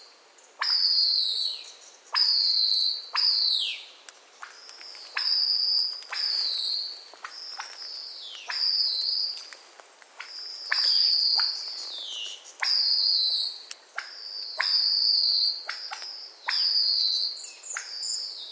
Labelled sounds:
Superb Lyrebird (Menura novaehollandiae)
- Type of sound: song